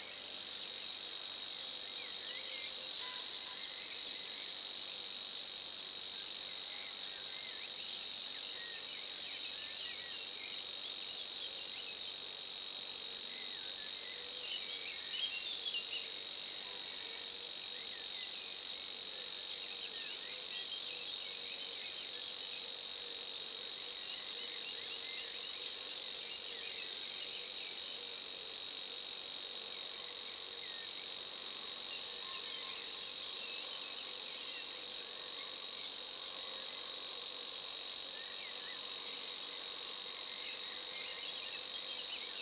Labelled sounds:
Savi's Warbler (Locustella luscinioides)